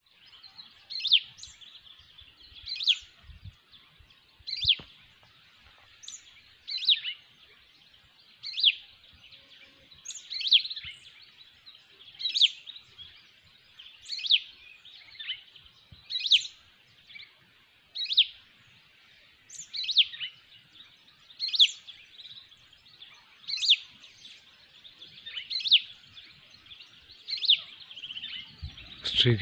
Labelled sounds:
Streaky Seedeater (Crithagra striolata)
- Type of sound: call
- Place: Murungaru area, North Kinangop grasslands, Kenya
- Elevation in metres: 2400
- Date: 2021-08-13 1:22